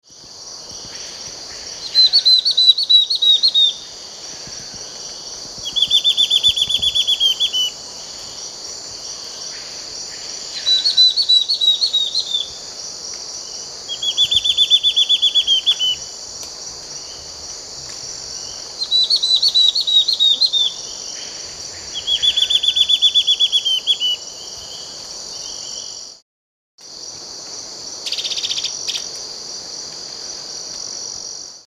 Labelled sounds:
Ferruginous-backed Antbird (Myrmoderus ferrugineus)
- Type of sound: alarm call, duet
- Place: crique Limonade amont, Saül, French Guiana
- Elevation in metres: 210
- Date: 2008-02-20 09:30
- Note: song of male first, followed by female, alarm call at the end